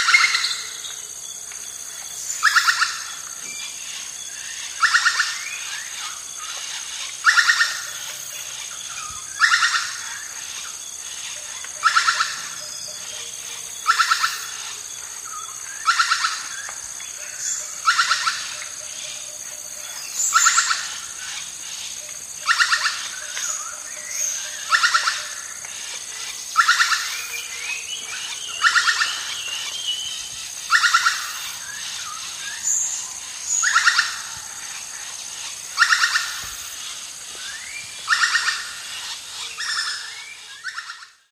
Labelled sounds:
Great Slaty Woodpecker (Mulleripicus pulverulentus)
- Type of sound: song